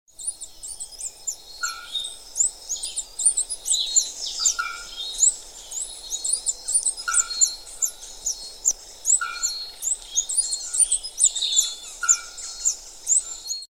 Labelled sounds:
Stripe-throated Hermit (Phaethornis striigularis)
- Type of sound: song
- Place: Serrania de San Luis, Falcon, Venezuela
- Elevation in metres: 1000
- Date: 1995-04-30 10:15
- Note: ID certainty 100%. (Archiv. tape 17 side A track 41 seq. A)